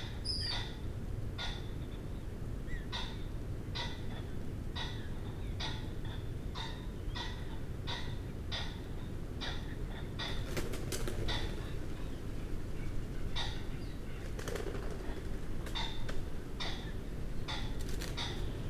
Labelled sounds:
Common Pheasant (Phasianus colchicus)